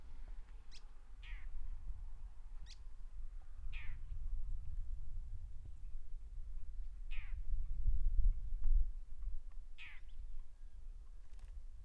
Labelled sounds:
Long-tailed Mockingbird (Mimus longicaudatus)
- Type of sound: call, flight call
- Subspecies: albogriseus
- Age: adult
- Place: Atahualpa, Santa Elena Canton, Santa Elena, Ecuador
- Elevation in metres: 60
- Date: 2021-02-25 15:30
- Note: Subspecies identified by distribution. Sparse arid scrub